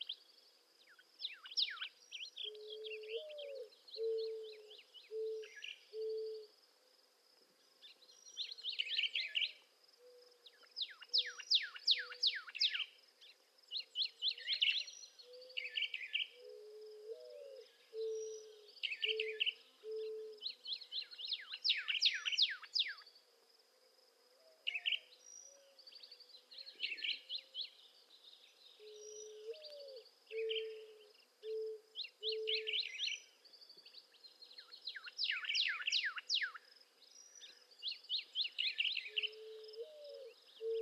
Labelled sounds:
Pyrrhuloxia (Cardinalis sinuatus)
- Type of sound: song